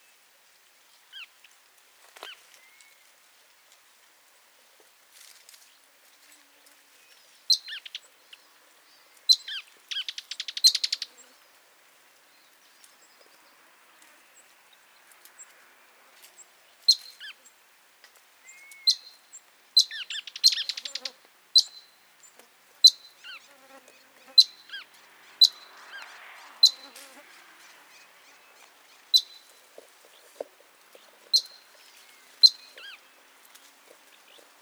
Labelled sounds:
Great Spinetail (Synallaxis hypochondriaca)
- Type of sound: song